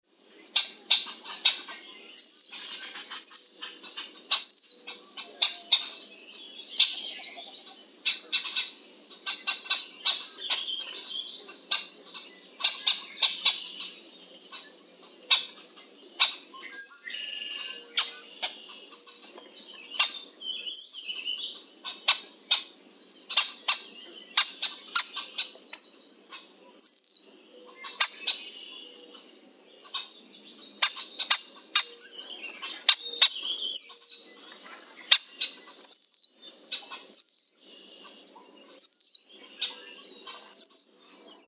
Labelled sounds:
Red-winged Blackbird (Agelaius phoeniceus)
- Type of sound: alarm call, call
- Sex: male
- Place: Baie-du-Febvre, Nicolet-Yamaska, Québec, Canada
- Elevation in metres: 10
- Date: 2016-06-18 07:00
- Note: One agitated male calling from a tree, 4 meters from the ground, with several individuals vocalizing nearby. Habitat: shrubland, freshwater marsh